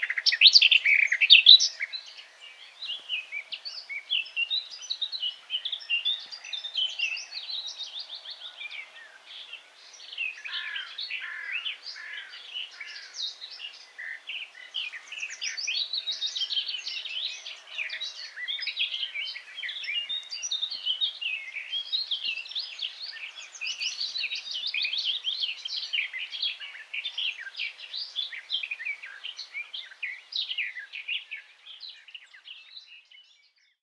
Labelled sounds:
Garden Warbler (Sylvia borin)
- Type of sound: song